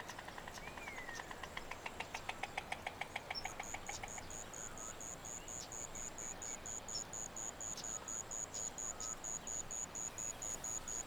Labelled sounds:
Reed Cricket (Natula averni)
- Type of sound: calling song